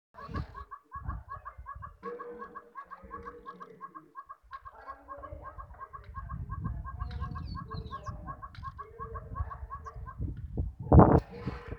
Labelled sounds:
Northern Red-billed Hornbill (Tockus erythrorhynchus)
- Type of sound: song
- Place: kilima safari camp, amboseli, Kenya
- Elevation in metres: 1100
- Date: 2017-06-08 18:06
- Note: a single bird seen calling on top of a tree